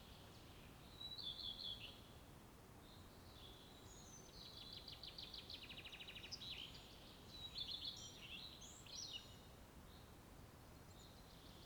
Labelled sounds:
Common Redstart (Phoenicurus phoenicurus)
- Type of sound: song
- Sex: male
- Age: adult
- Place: Gmina Rydzyna (near Tarnowałąka), leszczyński, Wielkopolskie, Poland
- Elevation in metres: 100
- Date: 2021-06-26 16:15
- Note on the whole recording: Pure coniferous managed forest. Recorder Zoom H1n. No edit. The same bird as on XC659426